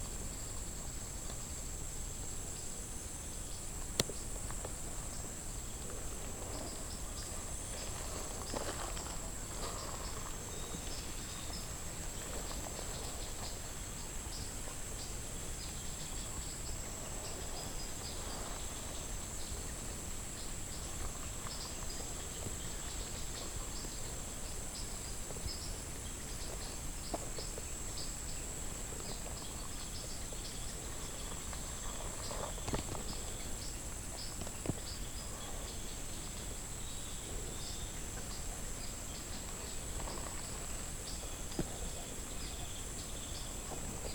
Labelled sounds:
Western Bluebill (Spermophaga haematina)
- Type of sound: call
- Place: Ankasa NP Ghana, Ghana
- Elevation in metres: 40
- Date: 2022-03-29 15:30
- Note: Very skulking in grass by track at the big tree area